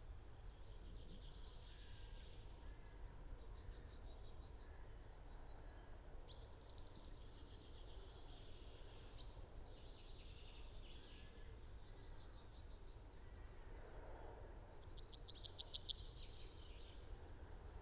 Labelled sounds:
Yellowhammer (Emberiza citrinella)